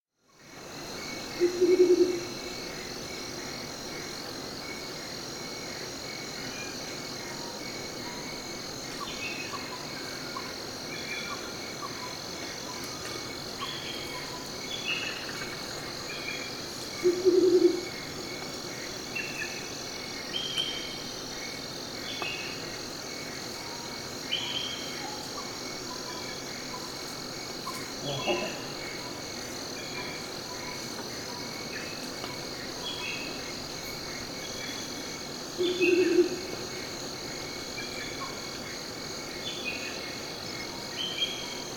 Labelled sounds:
Brown Wood Owl (Strix leptogrammica)
- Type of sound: song
- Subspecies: maingayi
- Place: Fraser's Hill, Pahang, Malaysia
- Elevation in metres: 1200
- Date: 2012-10-12 05:30